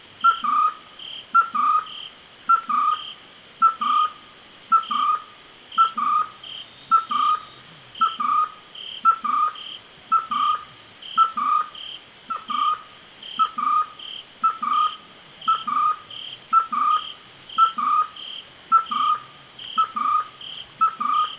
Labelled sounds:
Chestnut-headed Crake (Rufirallus castaneiceps)
- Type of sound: song